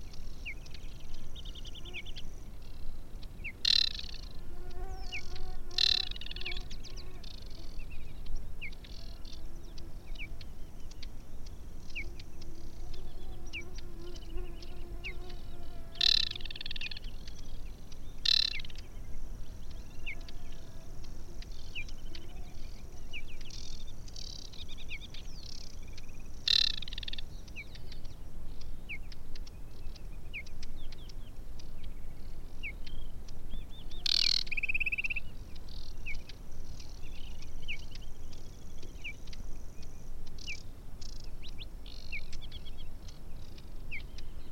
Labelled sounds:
Aquatic Warbler (Acrocephalus paludicola)
- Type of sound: song